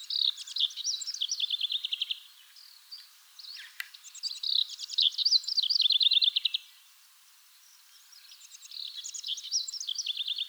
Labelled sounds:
American Dusky Flycatcher (Empidonax oberholseri)
- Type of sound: song